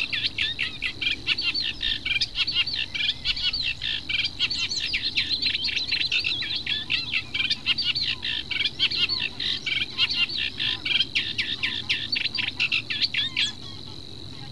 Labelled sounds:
Eurasian Reed Warbler (Acrocephalus scirpaceus)
- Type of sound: song